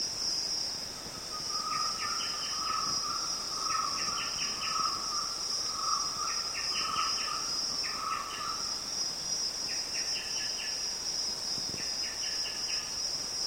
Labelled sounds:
Green-legged Partridge (Tropicoperdix chloropus)
- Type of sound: song
- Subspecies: merlini
- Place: Vu Qang, Ha Tinh Province, Vietnam
- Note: Note that this taxon is often treated as a separate species - Annam PartrigePreviously published on AVoCet as AV4844. Certainty: 100%. ID determined by: not specifically indicated; recordist normally sees birds recorded and indicates if any question. GPS: Threatened Birds of Asia. Recorded 08-12 Jun 1994